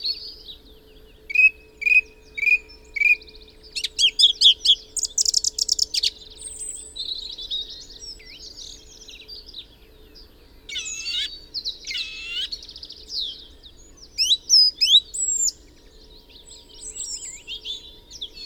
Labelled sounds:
Song Thrush (Turdus philomelos)
- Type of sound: song